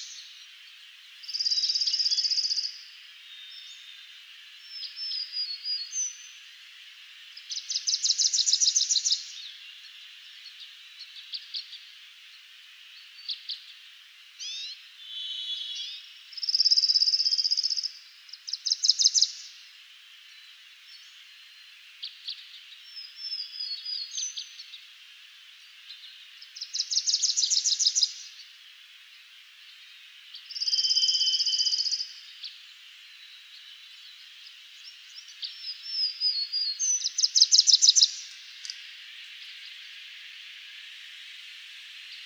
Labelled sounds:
Wilson's Warbler (Cardellina pusilla)
- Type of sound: song